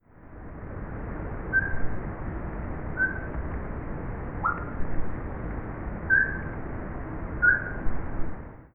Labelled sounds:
Moustached Turca (Pteroptochos megapodius)
- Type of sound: begging call, call, song
- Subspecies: megapodius
- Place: PN La Campana, Chile
- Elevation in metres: 500
- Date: 2018-09-30 11:30